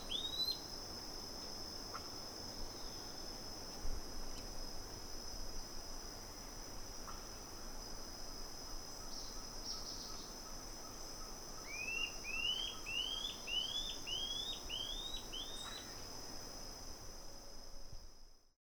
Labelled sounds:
Common Scale-backed Antbird (Willisornis poecilinotus)
- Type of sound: song